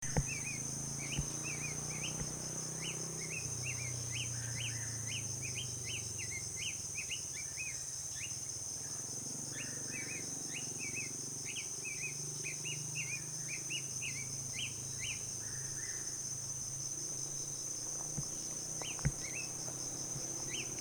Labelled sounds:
Sumba Jungle Flycatcher (Cyornis stresemanni)
- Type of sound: song
- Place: Km 70, Lewa-Waikabubak Hwy, Sumba, Indonesia
- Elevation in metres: 500
- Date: 2011-12-01 8:00